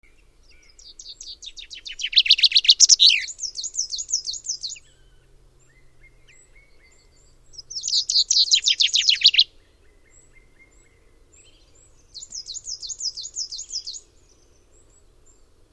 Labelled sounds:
Common Chaffinch (Fringilla coelebs)
- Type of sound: song
- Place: Stolzembourg, Pütscheid, Luxembourg
- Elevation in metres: 229
- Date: 2000-03-06